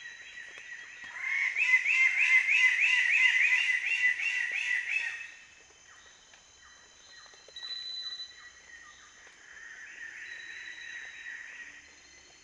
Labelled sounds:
Standardwing (Semioptera wallacii)
- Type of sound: song